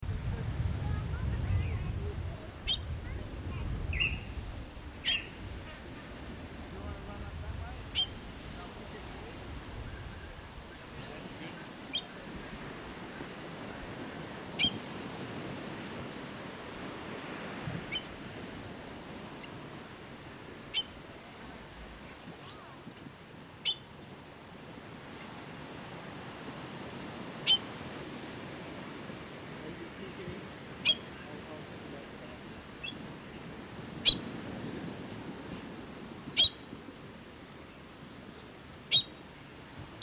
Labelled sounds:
Beach Stone-curlew (Esacus magnirostris)
- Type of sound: alarm call
- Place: Inskip, Gympie Regional, Queensland, Australia
- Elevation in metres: 0
- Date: 2021-04-14 08:00